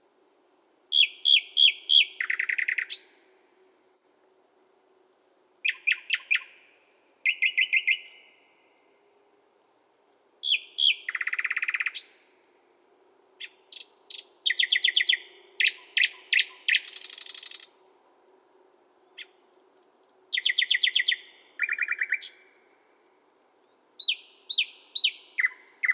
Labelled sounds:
Common Nightingale (Luscinia megarhynchos)
- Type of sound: song